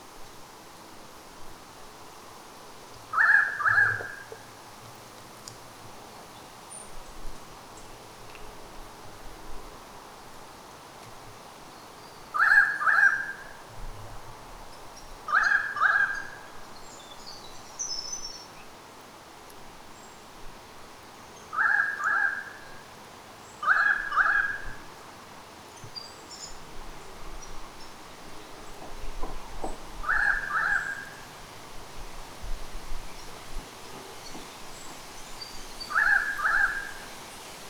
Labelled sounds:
Pied Currawong (Strepera graculina)